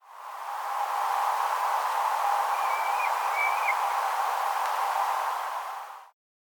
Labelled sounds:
European Golden Plover (Pluvialis apricaria)
- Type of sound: nocturnal flight call
- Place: Stockholm, Stockholm Municipality, Stockholms län, Sweden
- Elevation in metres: 40
- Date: 2020-05-16 00:30